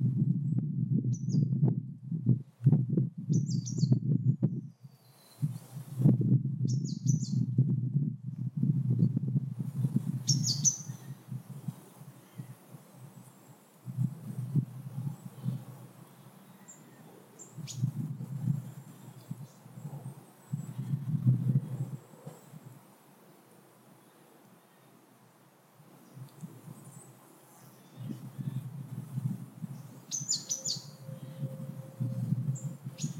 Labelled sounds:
Great Tit (Parus major)
- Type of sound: call